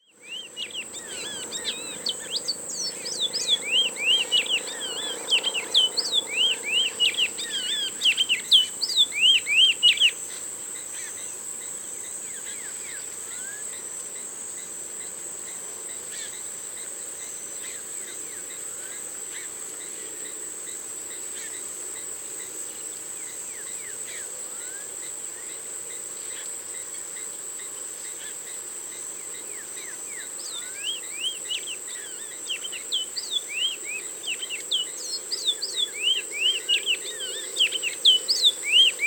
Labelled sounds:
Black-billed Seed Finch (Sporophila atrirostris)
- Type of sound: song
- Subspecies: atrirostris
- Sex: male
- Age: adult
- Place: Moyobamba, Moyobamba Province, San Martin, Peru
- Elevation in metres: 850
- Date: 2022-11-12 16:30